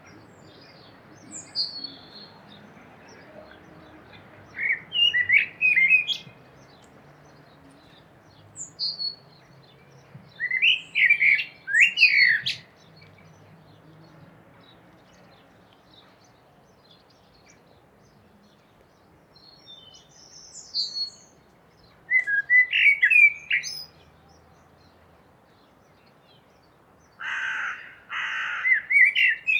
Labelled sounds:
Common Blackbird (Turdus merula)
- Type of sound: song
- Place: Great Britain (near Saint Mellons), Cardiff, Wales, United Kingdom
- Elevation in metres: 10
- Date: 2021-03-07 11:33